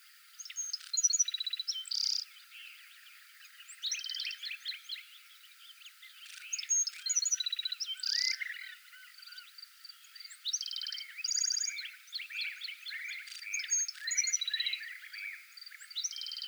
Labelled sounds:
Black-throated Sparrow (Amphispiza bilineata)
- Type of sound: song